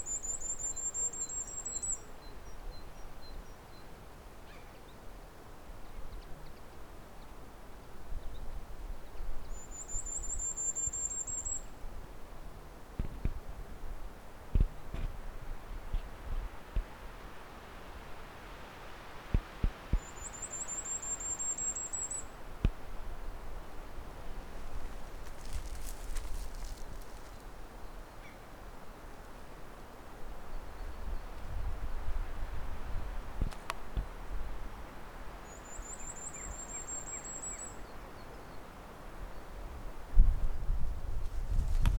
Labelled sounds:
Common Firecrest (Regulus ignicapilla)
- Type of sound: song